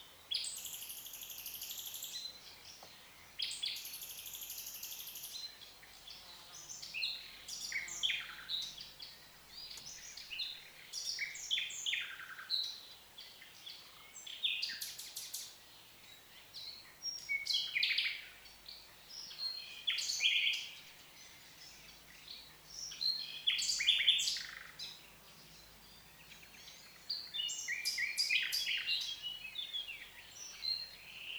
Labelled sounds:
Common Nightingale (Luscinia megarhynchos)
- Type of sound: song